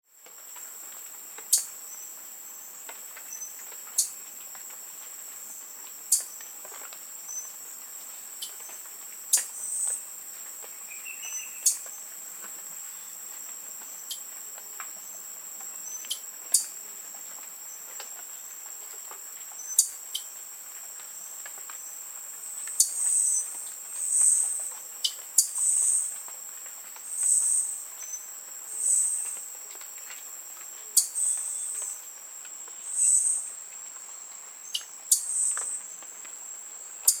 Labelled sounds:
Orange-billed Sparrow (Arremon aurantiirostris)
- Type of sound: call
- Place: El Valle-Utría National Park Trail, Colombia
- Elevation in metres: 30
- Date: 2017-01-29 06:40